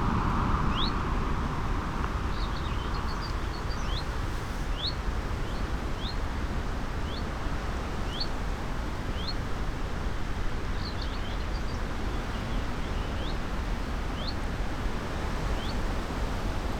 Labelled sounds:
Common Chiffchaff (Phylloscopus collybita)